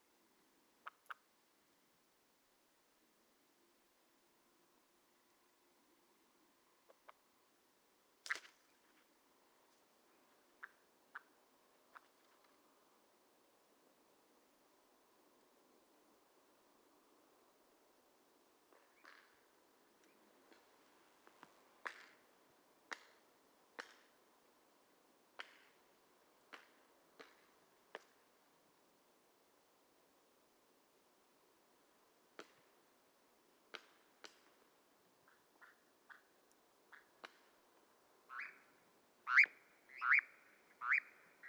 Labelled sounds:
European Nightjar (Caprimulgus europaeus)